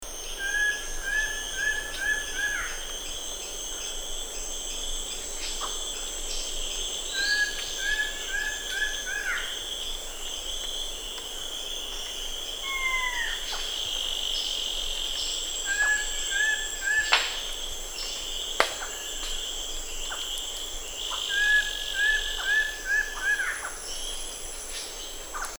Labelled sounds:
Plain-winged Antshrike (Thamnophilus schistaceus)
- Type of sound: canto
- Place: Mata do Polo - MD, Porto Velho-RO, Rondônia, Brazil
- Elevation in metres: 120
- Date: 2015-10-26 17:50
- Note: remarks:CONFIRMAR; habitat:Amazônia - Terra Firme; recorder:Sony PCM-M10; microphone:Sennheiser ME-066; volume setting:??; weather:Nublado